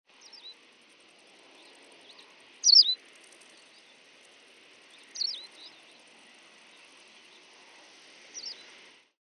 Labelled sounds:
Berthelot's Pipit (Anthus berthelotii)
- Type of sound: song
- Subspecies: berthelotii
- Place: Ponta de Sao Lourenco, Madeira, Portugal
- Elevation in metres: 80
- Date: 2017-06-06 11:00